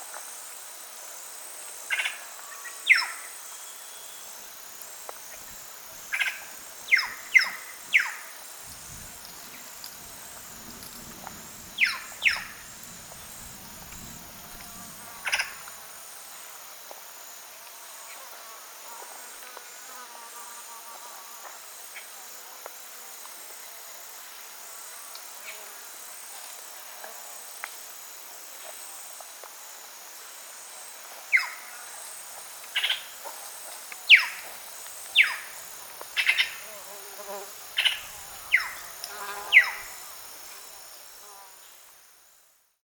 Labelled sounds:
Azure-naped Jay (Cyanocorax heilprini)
- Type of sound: canto